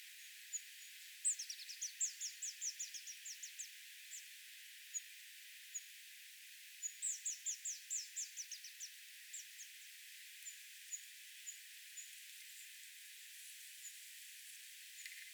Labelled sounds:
Olive-backed Pipit (Anthus hodgsoni)
- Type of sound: call
- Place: Baikal Ringing Station, Tankhoy, Irkutsk, Russian Federation
- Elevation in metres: 440
- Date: 2018-05-30 09:01